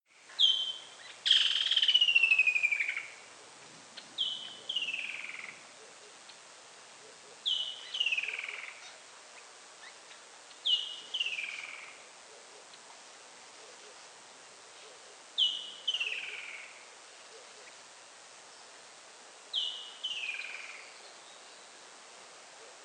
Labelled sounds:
Woodland Kingfisher (Halcyon senegalensis)
- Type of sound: song
- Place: Nambwa Campsite / Island, Zambezi Region, Namibia
- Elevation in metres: 950
- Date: 1999-12-10 09:30
- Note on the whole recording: Song phrases of two birds perched in large trees in riparian forest. Original recording analogue; converted to digital. Recording modified slightly, using high pass and low pass filtering, as well as slight amplification